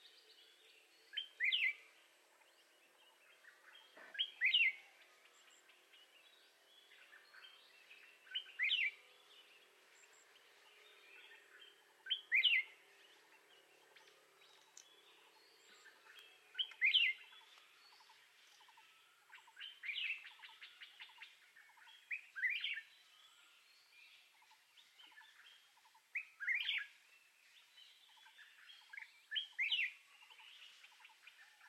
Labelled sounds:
Black-crested Bulbul (Rubigula flaviventris)
- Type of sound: call
- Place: Ban Maka, Kaeng Krachan, Phetchaburi, Thailand
- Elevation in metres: 130
- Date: 2015-01-30 08:30